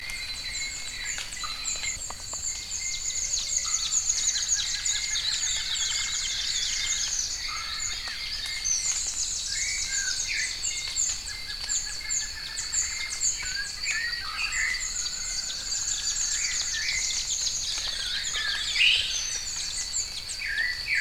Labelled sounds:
Burnished-buff Tanager (Stilpnia cayana)
- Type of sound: song
- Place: Chapada de Araripe, Ceará, Brazil
- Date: 2004-01-30 06:15
- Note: ID certainty 100%. (Archiv. tape 305 side A track 1 seq. A)